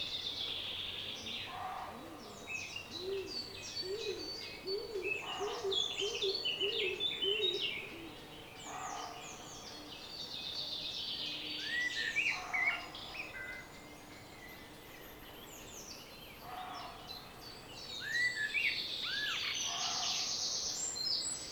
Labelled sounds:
Stock Dove (Columba oenas)
- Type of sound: song